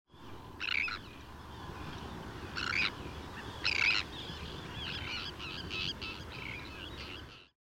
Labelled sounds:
Sandwich Tern (Thalasseus sandvicensis)
- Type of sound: call
- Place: Flauwerse Inlagen, Zeeland, Netherlands
- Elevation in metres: 0
- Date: 2020-07-16 21:00